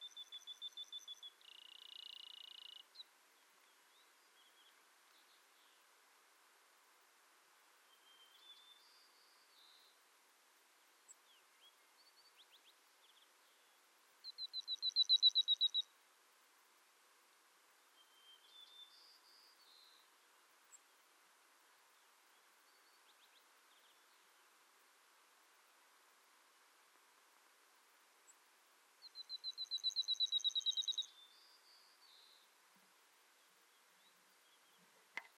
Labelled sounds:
Brewer's Sparrow (Spizella breweri)
- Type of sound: song